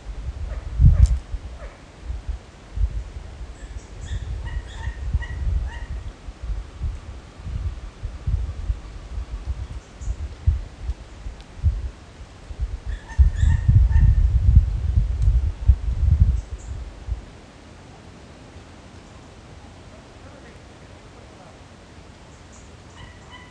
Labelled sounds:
Long-eared Owl (Asio otus)
- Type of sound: call